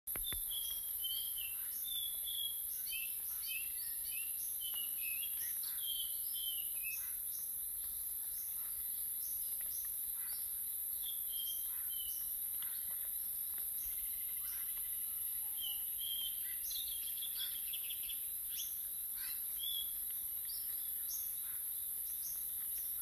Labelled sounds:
Rubeho Akalat (Sheppardia aurantiithorax)
- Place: Masange, Kondoa, Dodoma Region, Tanzania
- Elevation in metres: 1200
- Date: 2020-12-25 09:30